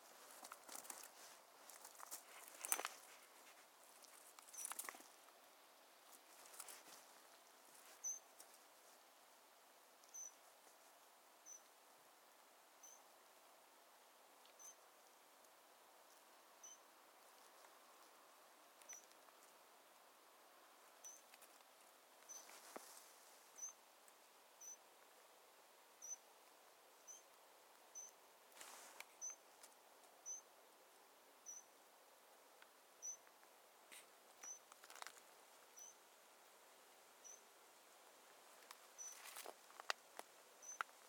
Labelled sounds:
Dunnock (Prunella modularis)
- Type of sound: alarm call, call
- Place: Karlstad, Värmlands län, Sweden
- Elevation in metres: 80
- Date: 2020-10-16 15:00